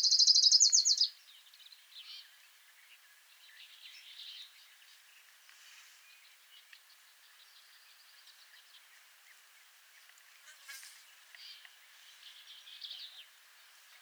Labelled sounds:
Lucy's Warbler (Leiothlypis luciae)
- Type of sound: song